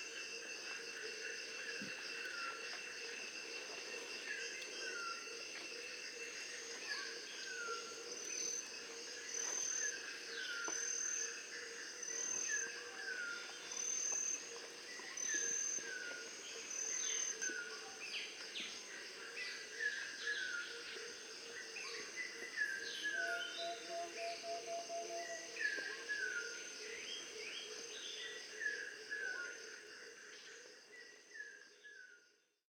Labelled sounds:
Olive Long-tailed Cuckoo (Cercococcyx olivinus)
- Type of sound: song